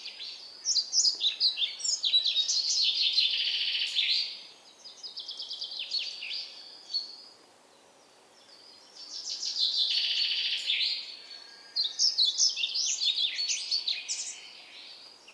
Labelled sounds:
European Pied Flycatcher (Ficedula hypoleuca)
- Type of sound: song
- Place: Kalmthout, Antwerpen, Vlaanderen, Belgium
- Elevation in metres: 20
- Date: 2020-04-07 00:00